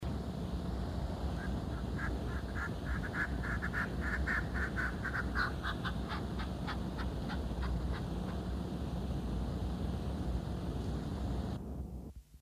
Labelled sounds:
Imperial Snipe (Gallinago imperialis)
- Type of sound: display flight at dusk
- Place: Pichincha Mountain, Pichincha, Ecuador
- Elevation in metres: 3800